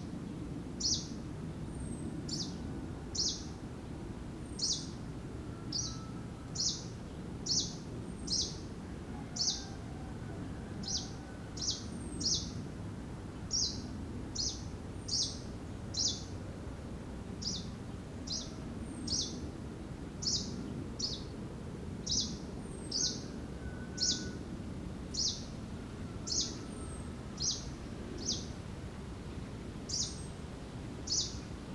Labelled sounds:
Greenish Warbler (Phylloscopus trochiloides)
- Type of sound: call